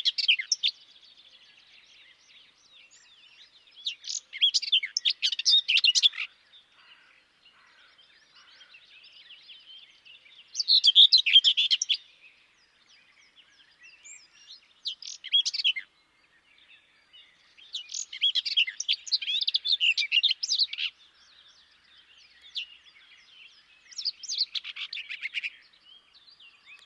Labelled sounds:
Common Whitethroat (Curruca communis)